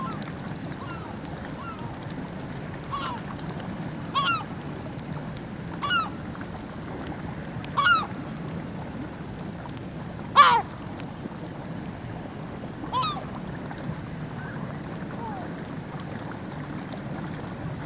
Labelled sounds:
European Herring Gull (Larus argentatus)
- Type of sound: nocturnal flight call
- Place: Ireland (near Ballyvoge), Cork, County Cork, Ireland
- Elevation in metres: 50
- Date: 2021-08-10 02:00